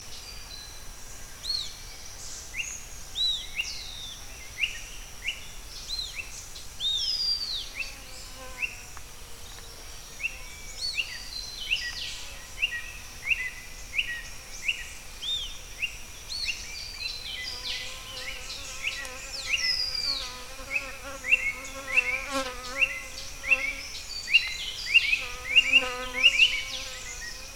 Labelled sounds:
Yellow-bellied Tyrannulet (Ornithion semiflavum)
- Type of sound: call
- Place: Uxpanapa road, Vera Cruz, Mexico
- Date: 2001-03-18 10:30
- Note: ID certainty 90%. (Archiv. tape 124 side A track 49 seq. B)